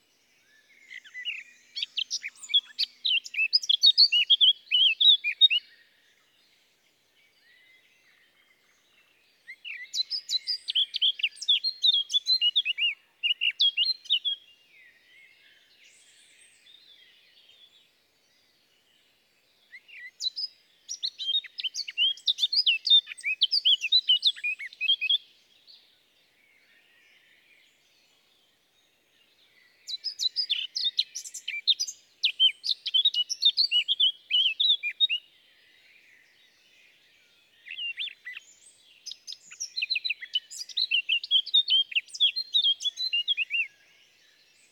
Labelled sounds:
Eurasian Blackcap (Sylvia atricapilla)
- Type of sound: song
- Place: Hässlö, Västerås, Sweden
- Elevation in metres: 10
- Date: 2015-05-21 03:12
- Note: Song from a bird high up in a birch in the forest